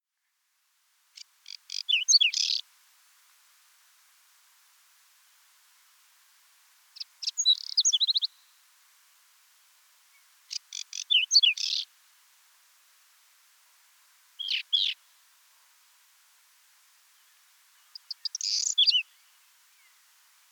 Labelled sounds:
Whinchat (Saxicola rubetra)
- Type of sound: song
- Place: Dønna, Nordland, Norway
- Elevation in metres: 240
- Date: 2015-05-19 22:00